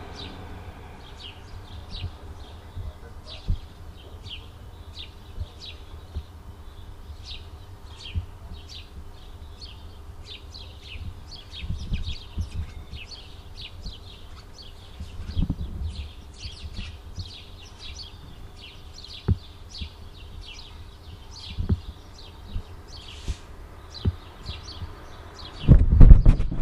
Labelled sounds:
House Sparrow (Passer domesticus)